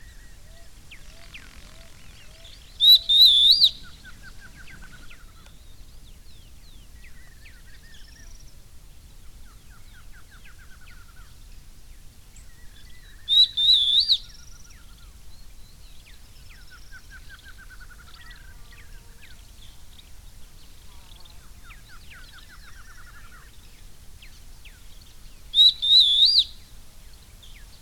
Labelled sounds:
Stripe-backed Antbird (Myrmorchilus strigilatus)
- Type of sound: song
- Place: Canudos, Bahia, Brazil
- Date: 2004-01-26 07:30
- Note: ID certainty 100%. (Archiv. tape 302 side A track 21 seq. A)